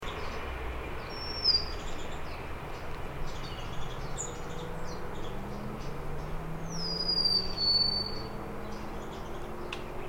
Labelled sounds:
Golden-crowned Sparrow (Zonotrichia atricapilla)
- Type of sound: song
- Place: Dunn Ave, Victoria, Vancouver Island, BC, Canada
- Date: 2012-10-05 18:09